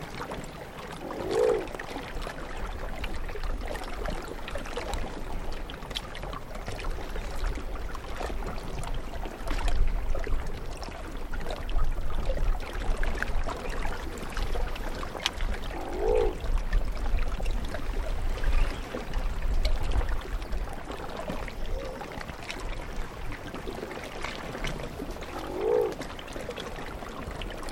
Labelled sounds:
Spice Imperial Pigeon (Ducula myristicivora)
- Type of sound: call
- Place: Meos Mansar, Kabupaten Raja Ampat, Papua Barat, Indonesia
- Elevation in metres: -20
- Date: 2017-09-06 17:00